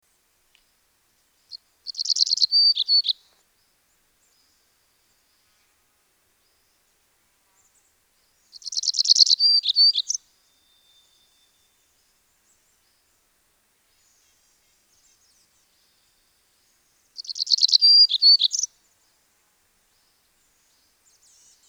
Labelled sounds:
Hermit Warbler (Setophaga occidentalis)
- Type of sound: song
- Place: Mary's Peak, Benton Co., Oregon, United States
- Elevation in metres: 900
- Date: 2013-07-19 08:15
- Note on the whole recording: natural vocalization; what I believe is 'type B' song from a male bird perched mid-way up a tall conifer at the edge of a powerline cut in dense, tall coniferous forest